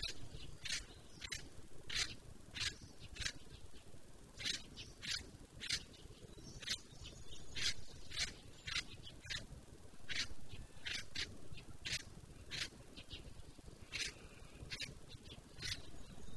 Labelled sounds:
Acorn Woodpecker (Melanerpes formicivorus)
- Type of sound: call